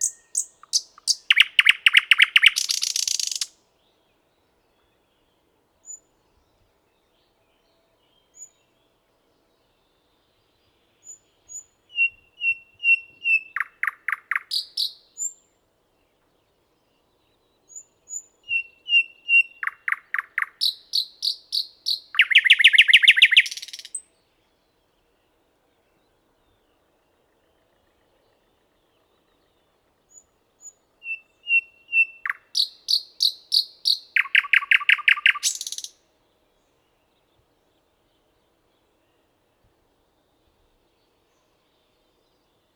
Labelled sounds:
Thrush Nightingale (Luscinia luscinia)
- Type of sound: song